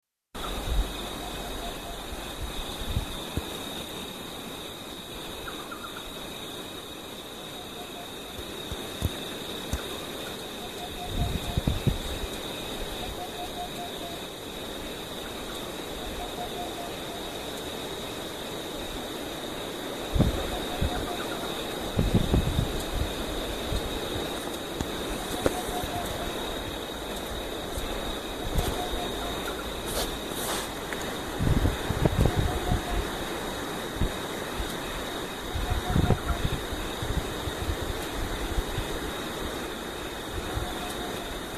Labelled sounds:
Whiskered Screech Owl (Megascops trichopsis)
- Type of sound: call
- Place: Hereford, Cochise County, Arizona, United States
- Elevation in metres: 1700
- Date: 2015-06-13 21:00